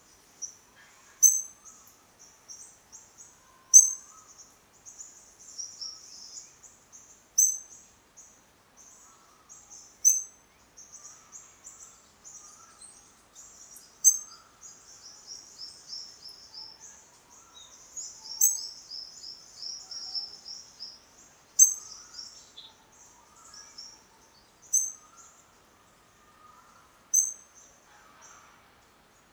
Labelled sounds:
Pale-legged Leaf Warbler (Phylloscopus tenellipes)
- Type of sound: call
- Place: Benchakitti Park (near Bangkok), Khlong Toei, Krung Thep Maha Nakhon, Thailand
- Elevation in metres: 0
- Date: 2023-12-01 11:17
- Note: Quick response to playback, only used it because I recorded it earlier and accidentally deleted all my sound files. So I returned and it was quick to respond